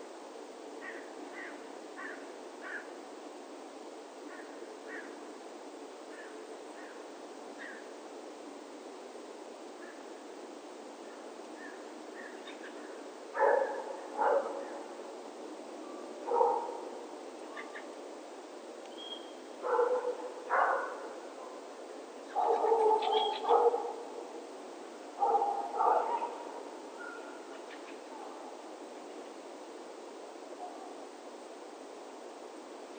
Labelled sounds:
Carrion Crow (Corvus corone)
- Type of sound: call